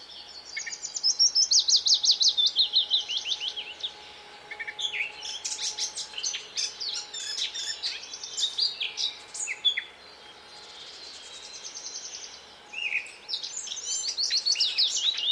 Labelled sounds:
Eurasian Blackcap (Sylvia atricapilla)
- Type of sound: song